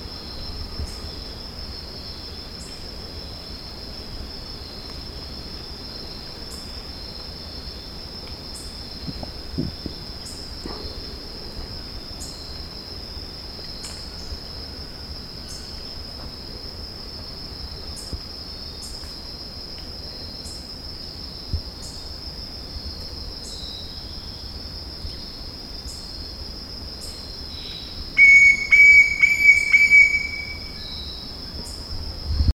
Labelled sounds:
Ringed Woodpecker (Celeus torquatus)
- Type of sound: song